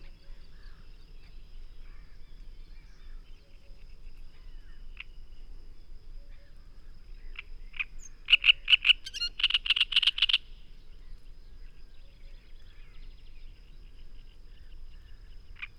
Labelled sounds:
Great Reed Warbler (Acrocephalus arundinaceus)
- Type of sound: song